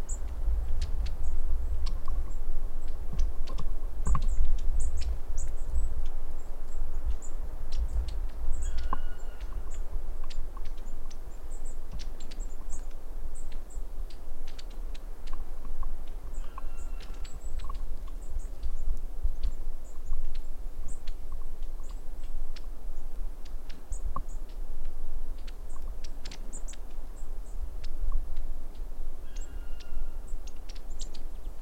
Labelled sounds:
Long-tailed Tit (Aegithalos caudatus)
- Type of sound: call